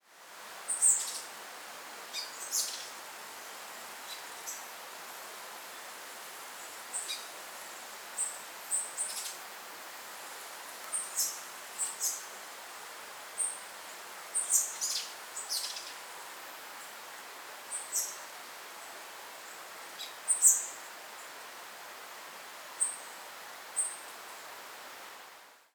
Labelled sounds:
Lemon-rumped Tanager (Ramphocelus icteronotus)
- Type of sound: call, song
- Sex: female, male
- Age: adult
- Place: Otongachi Reserve, Ecuador
- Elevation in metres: 850
- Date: 2023-07-12 12:00